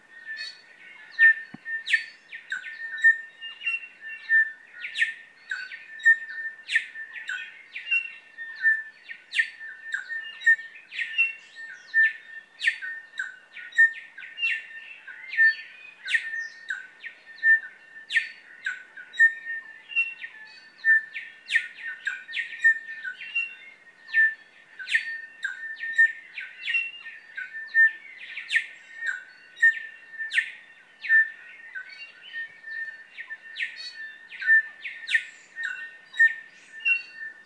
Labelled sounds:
New Zealand Bellbird (Anthornis melanura)
- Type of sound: song